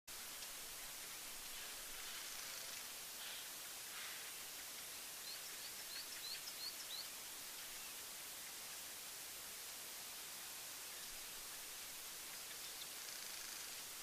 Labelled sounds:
Mistle Thrush (Turdus viscivorus)
- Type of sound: call, flight call, song
- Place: cortijo los quejigares, sierra de las nieves, málaga, andalucía, Spain
- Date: 2016-01-13